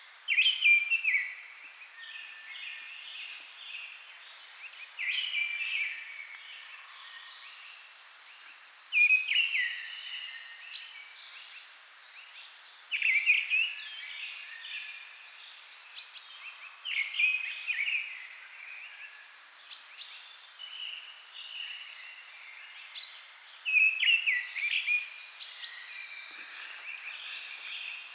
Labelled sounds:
Mistle Thrush (Turdus viscivorus)
- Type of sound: song